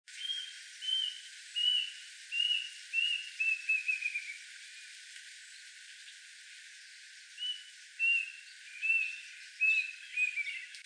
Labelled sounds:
Plaintive Cuckoo (Cacomantis merulinus)
- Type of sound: song
- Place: Tambon Bang Kaeo, Amphoe Bang Phli, Chang Wat Samut Prakan, Thailand
- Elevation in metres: 0
- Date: 2018-04-08 09:00